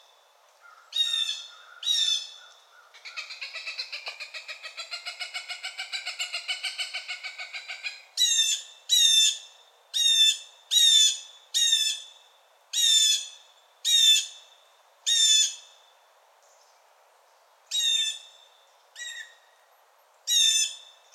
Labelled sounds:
Cooper's Hawk (Accipiter cooperii)
- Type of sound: call
- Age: juvenile
- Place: Laudholm Farms, Wells, Maine, United States
- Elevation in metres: 10
- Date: 2019-10-26 08:00